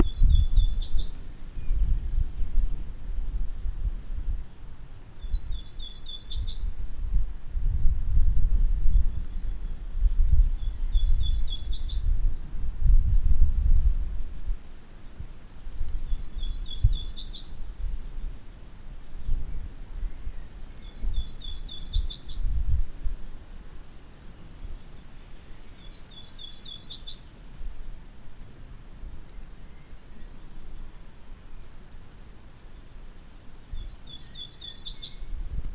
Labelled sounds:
Ortolan Bunting (Emberiza hortulana)
- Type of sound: song
- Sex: male
- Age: adult
- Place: Nienburg/Weser (near Stolzenau), Detmold, Niedersachsen, Germany
- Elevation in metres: 30
- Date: 2021-07-03 10:30